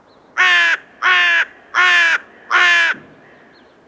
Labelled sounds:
Hooded Crow (Corvus cornix)
- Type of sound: call
- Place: Berlin-Kreuzberg, Germany
- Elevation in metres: 40
- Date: 2024-03-13 06:57